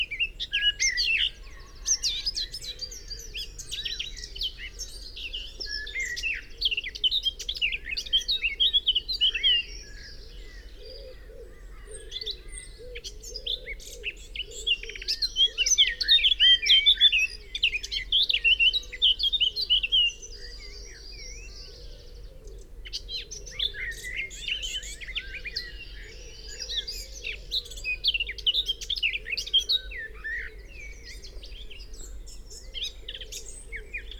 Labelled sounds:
Eurasian Blackcap (Sylvia atricapilla)
- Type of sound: song
- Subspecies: atricapilla
- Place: Ryedale District (near West Lutton), North Yorkshire, England, United Kingdom
- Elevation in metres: 100
- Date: 2018-05-05 06:26